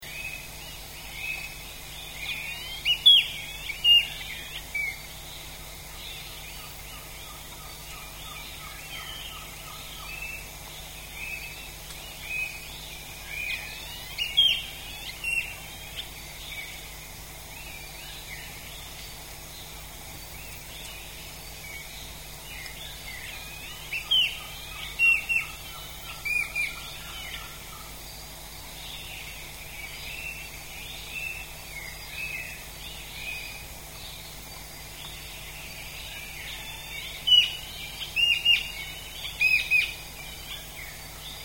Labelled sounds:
White-throated Woodcreeper (Xiphocolaptes albicollis)
- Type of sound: song
- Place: Parque do Zizo, Sao Paulo State, Brazil
- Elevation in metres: 630
- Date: 2005-11-29 6:45
- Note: Two individuals; note double-noted songs at end